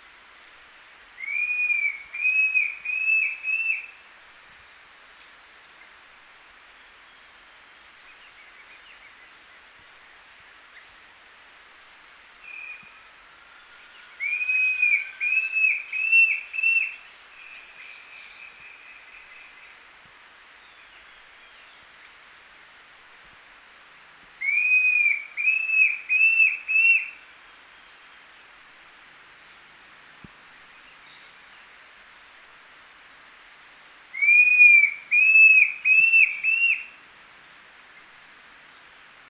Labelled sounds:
Tufted Antshrike (Mackenziaena severa)